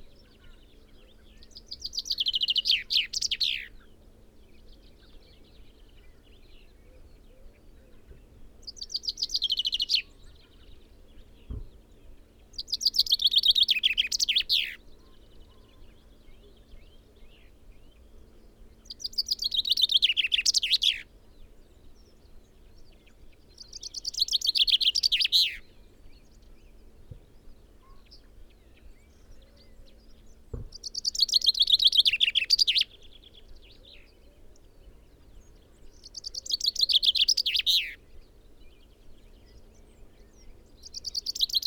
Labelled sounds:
Common Chaffinch (Fringilla coelebs)
- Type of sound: song